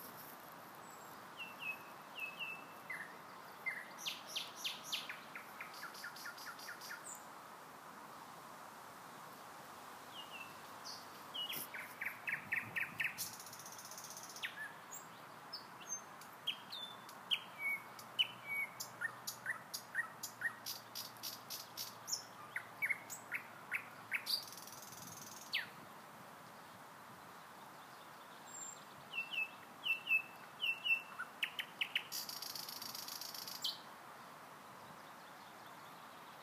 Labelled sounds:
Thrush Nightingale (Luscinia luscinia)
- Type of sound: song